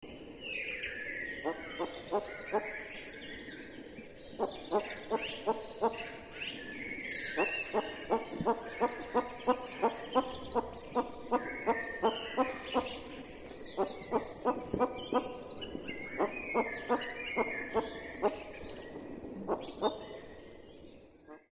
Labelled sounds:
Western Capercaillie (Tetrao urogallus)
- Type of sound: call
- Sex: female
- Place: Varsinais-Suomi, Finland
- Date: 2009-05-01